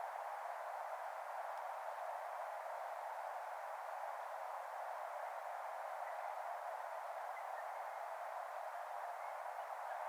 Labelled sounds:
Black Woodpecker (Dryocopus martius)
- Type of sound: song